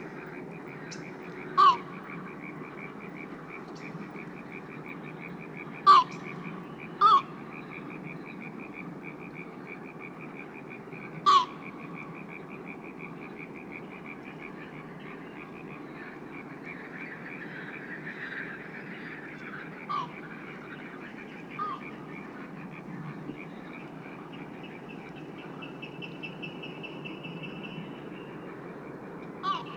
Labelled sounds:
Eurasian Bittern (Botaurus stellaris)
- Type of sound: flight call